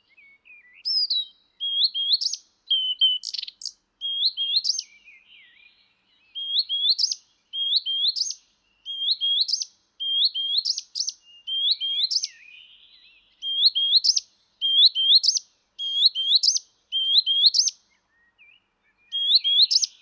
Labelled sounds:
Blyth's Reed Warbler (Acrocephalus dumetorum)
- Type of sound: song